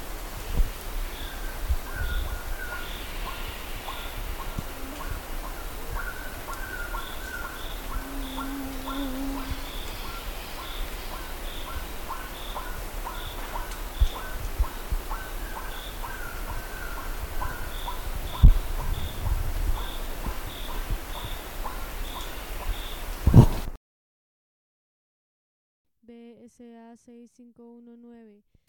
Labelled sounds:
Cauca Guan (Penelope perspicax)